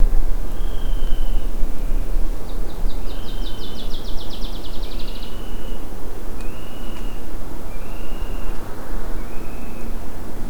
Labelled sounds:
Pale-bellied Tapaculo (Scytalopus griseicollis)
- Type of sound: call
- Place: Reserva Natural La Cabaña, Tunja, Boyacá, Colombia
- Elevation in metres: 2900
- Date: 2019-04-20 7:08